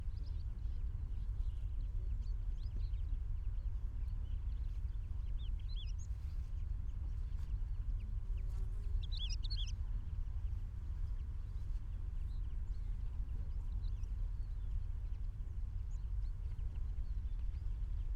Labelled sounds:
Woodlark (Lullula arborea)
- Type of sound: flight call
- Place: Nabben, Skanör-Falsterbo, Vellinge Municipality, Skåne County, Sweden
- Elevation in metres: 0
- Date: 2023-09-27 10:50
- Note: Migrating woodlark, low, overhead